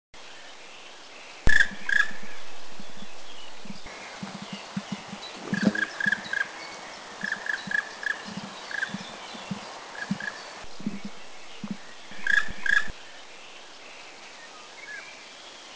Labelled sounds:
Black Woodpecker (Dryocopus martius)
- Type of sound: call
- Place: Viersel, Antwerp, Flanders, Belgium
- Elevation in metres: 10
- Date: 2010-05-15 08:00